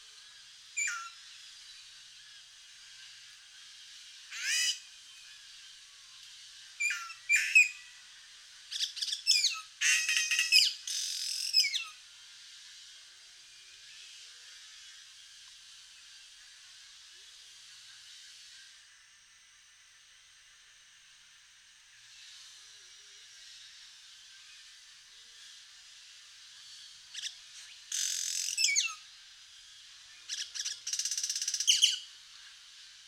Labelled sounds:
Mexican Cacique (Cassiculus melanicterus)
- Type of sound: call
- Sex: male
- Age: adult
- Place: Ventanilla, Mazunte, Santa María Tonameca, Oaxaca, Mexico
- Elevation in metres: 60
- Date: 2021-01-09 09:00